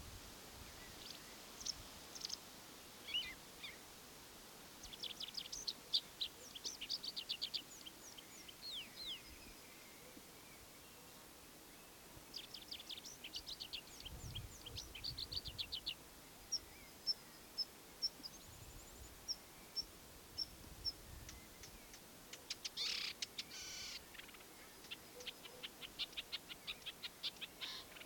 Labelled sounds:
Red-backed Shrike (Lanius collurio)
- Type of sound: song